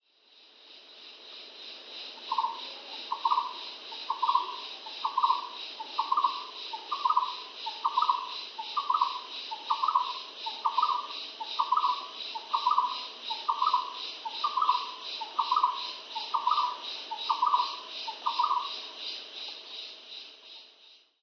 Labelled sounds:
Black-browed Barbet (Psilopogon oorti)
- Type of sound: song
- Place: Fraser's Hill (Bishop Trail), Pahang, Malaysia
- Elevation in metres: 1300
- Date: 2023-09-14 09:30